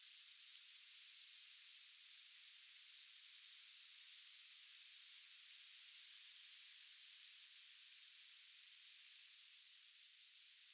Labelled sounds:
White-throated Dipper (Cinclus cinclus)
- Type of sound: call
- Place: Tatra Mountains (near Zakopane), Powiat tatrzański, Małopolskie, Poland
- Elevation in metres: 1000
- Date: 2021-08-01 11:00